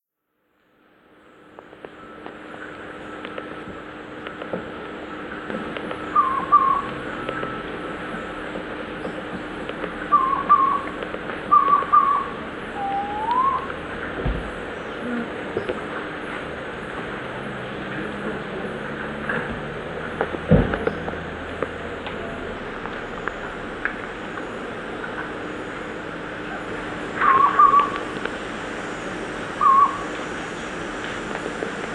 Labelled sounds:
Purple-throated Fruitcrow (Querula purpurata)
- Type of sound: call, calls
- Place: agua clara, Buenaventura, Valle del Cauca, Colombia
- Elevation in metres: 150
- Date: 2019-04-25 09:30